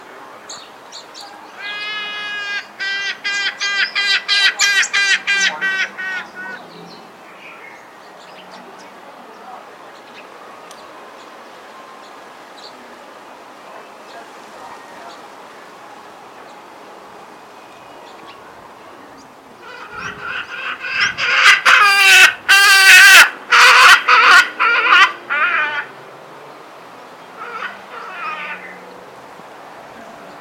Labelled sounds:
Trumpeter Hornbill (Bycanistes bucinator)
- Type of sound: call
- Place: uMhlathuze Municipality (near Richards Bay), (South) Uthungulu DC, KwaZulu-Natal, South Africa
- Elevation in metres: 30
- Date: 2018-11-10 16:30
- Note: Calls and then flies overhead